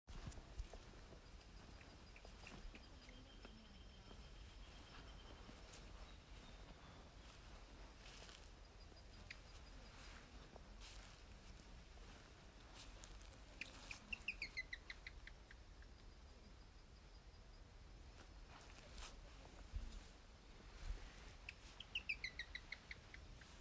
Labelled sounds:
Pearly-vented Tody-Tyrant (Hemitriccus margaritaceiventer)
- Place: Pora. Las Palmas, Zárate, Provincia de Buenos Aires, Argentina
- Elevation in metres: 20
- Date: 2024-04-28 15:30